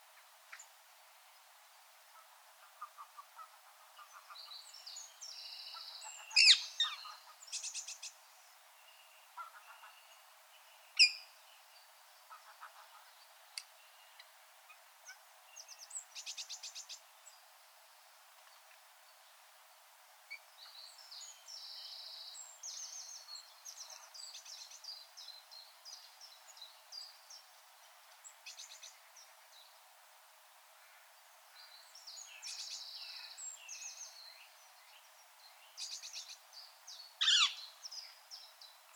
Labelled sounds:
Rose-ringed Parakeet (Psittacula krameri)